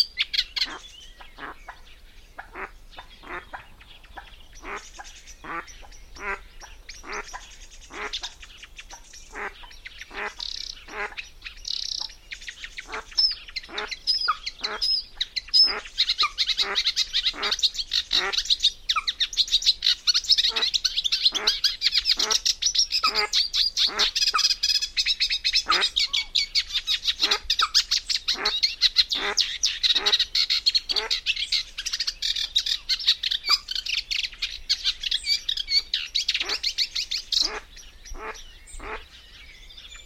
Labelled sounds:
Eurasian Reed Warbler (Acrocephalus scirpaceus)
- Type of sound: song